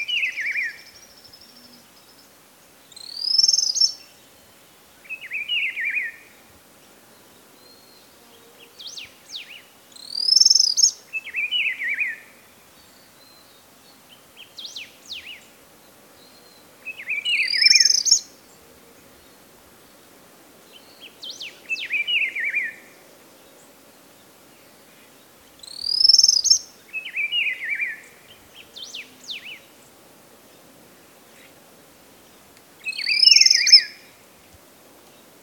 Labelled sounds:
Plain Inezia (Inezia inornata)
- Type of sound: song